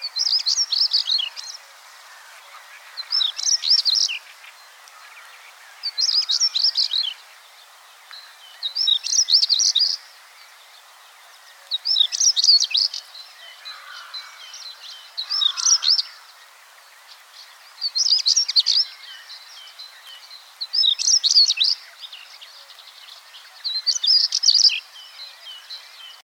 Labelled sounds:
European Stonechat (Saxicola rubicola)
- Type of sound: song